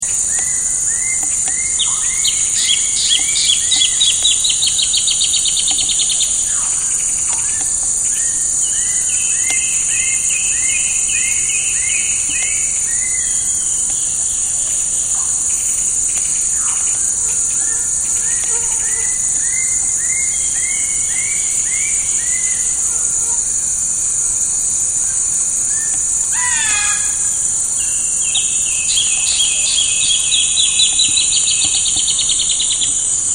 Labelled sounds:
Striated Antbird (Drymophila devillei)
- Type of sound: song
- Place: Sachavacayoc Lodge, Tambopata, Peru
- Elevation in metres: 270
- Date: 2003-10-06 15:30